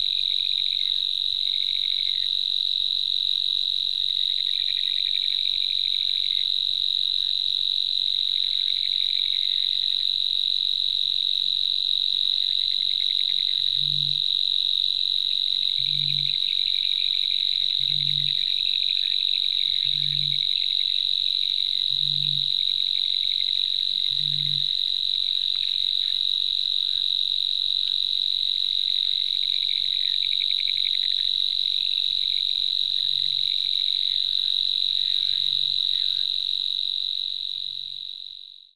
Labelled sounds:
Savi's Warbler (Locustella luscinioides)
- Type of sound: song